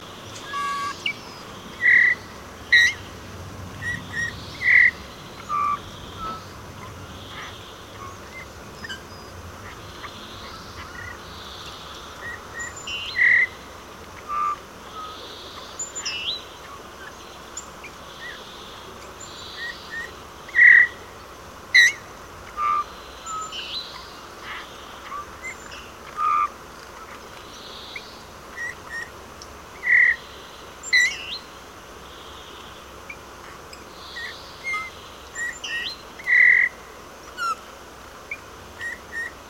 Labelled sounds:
Eurasian Bullfinch (Pyrrhula pyrrhula)
- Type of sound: subsong
- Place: Straumsbukta SNI, Norway
- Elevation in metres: 25
- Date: 2012-03-30 17:00